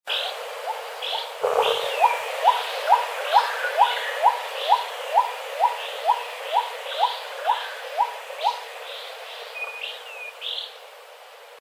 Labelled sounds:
Little Cuckoo-Dove (Macropygia ruficeps)
- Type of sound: call
- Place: Mount Kinabalu, Jalan Kinabalu, Sabah, Malaysia
- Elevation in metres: 1800
- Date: 2000-08-30 00:00